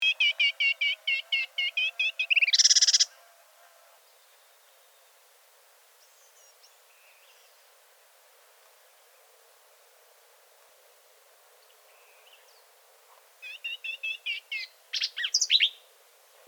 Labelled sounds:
Black-capped Vireo (Vireo atricapilla)
- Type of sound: call
- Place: near Rocksprings, Edwards Co., Texas, United States
- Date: 2009-05-29 15:30